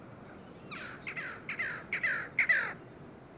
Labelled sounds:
Western Jackdaw (Coloeus monedula)
- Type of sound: call
- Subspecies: spermologus
- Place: IJsselstein, IJsselstein, Utrecht, Netherlands
- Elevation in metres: 0
- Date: 2020-05-28 05:25